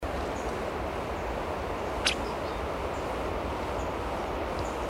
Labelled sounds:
Red Tanager (Piranga flava)
- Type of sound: call
- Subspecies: flava
- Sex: male
- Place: Jujuy: PN Calilegua: Aguas Negras, Argentina
- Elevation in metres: 600
- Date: 2000-02-08 18:00
- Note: Subspecies presumed by range. Tape ref. B 454